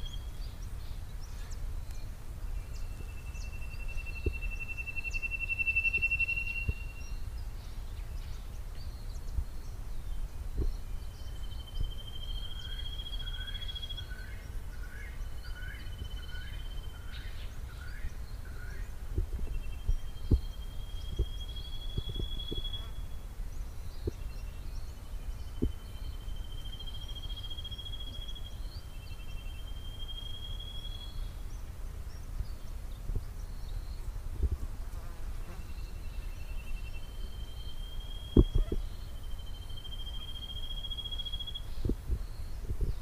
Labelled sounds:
Trilling Cisticola (Cisticola woosnami)
- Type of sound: call